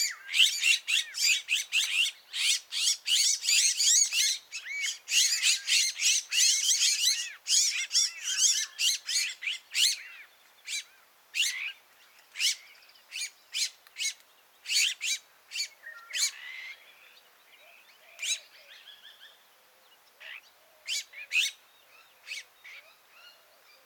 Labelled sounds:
Iberian Magpie (Cyanopica cooki)